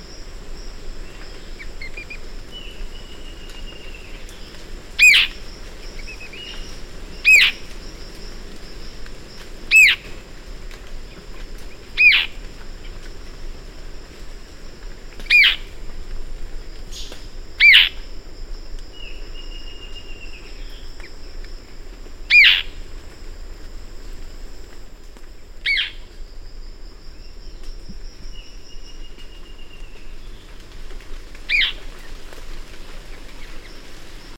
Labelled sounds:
White-browed Antbird (Myrmoborus leucophrys)
- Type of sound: song